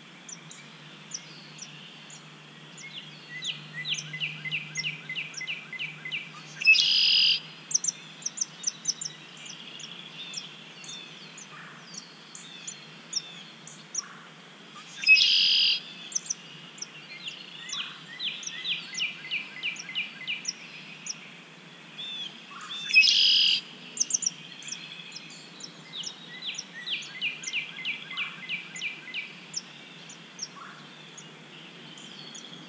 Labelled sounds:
Red-winged Blackbird (Agelaius phoeniceus)